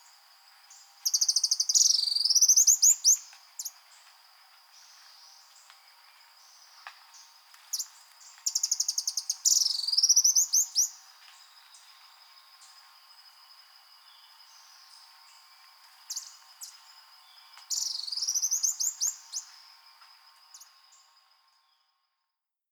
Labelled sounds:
Marble-faced Bristle Tyrant (Pogonotriccus ophthalmicus)
- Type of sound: song
- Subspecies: ophthalmicus
- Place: Wild Sumaco, Napo, Ecuador
- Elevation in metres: 1700
- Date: 2017-10-17 17:00